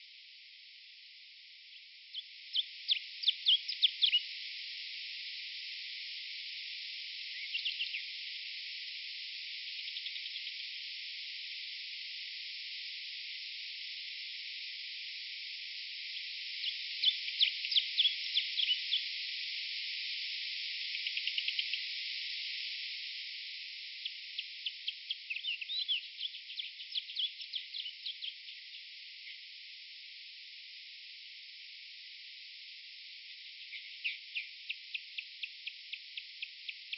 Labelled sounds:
Cape Bunting (Emberiza capensis)
- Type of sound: song